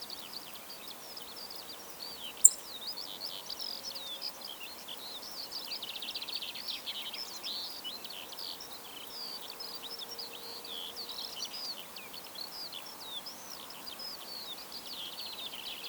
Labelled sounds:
Song Thrush (Turdus philomelos)
- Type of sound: call